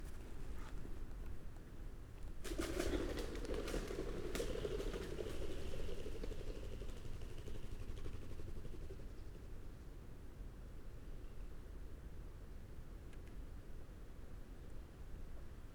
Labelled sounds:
Common Pheasant (Phasianus colchicus)
- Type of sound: wing beats
- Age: adult
- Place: Ryedale District, (near West Lutton), North Yorkshire, England, United Kingdom
- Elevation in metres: 100
- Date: 2020-12-16 08:04
- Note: Pheasant wing beats ... dpa 4060s in parabolic to MixPre3 ... not edited ... background noise